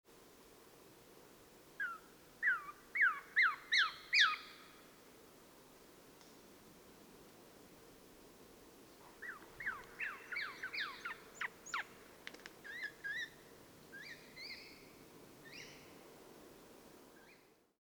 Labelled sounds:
Eurasian Pygmy Owl (Glaucidium passerinum)
- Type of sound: call
- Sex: female, male
- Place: Bengtstorp, Götarshemmet Tibro Västergötland, Sweden
- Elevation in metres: 180
- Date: 2014-09-30 19:14
- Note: Autum call